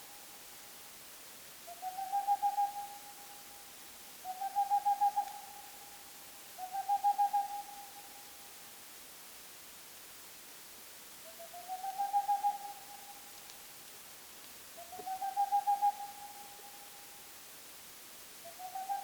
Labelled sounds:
Boreal Owl (Aegolius funereus)